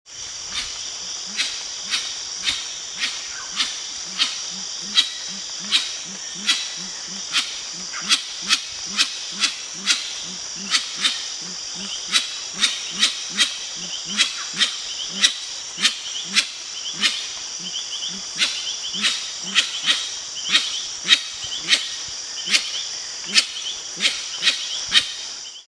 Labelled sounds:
Grey-winged Trumpeter (Psophia crepitans)
- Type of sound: alarm call
- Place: crique Limonade amont, Saül, French Guiana
- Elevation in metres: 210
- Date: 2008-02-26 14:50